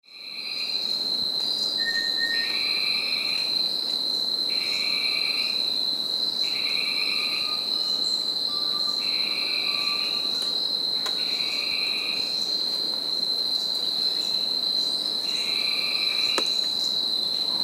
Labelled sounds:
Rufous-breasted Antthrush (Formicarius rufipectus)
- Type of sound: song
- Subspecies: thoracicus
- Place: Gualaquiza, Morona Santiago, Ecuador
- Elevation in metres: 1600
- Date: 2014-04-18 17:45